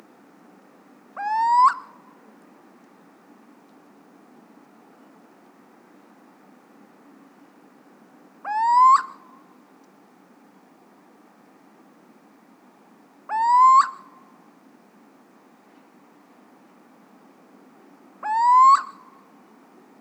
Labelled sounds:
Little Owl (Athene noctua)
- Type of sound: song
- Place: Bourg (near Saint-Martin-de-Fontenay), Calvados, Normandie, France
- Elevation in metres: 40
- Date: 2024-04-12 23:39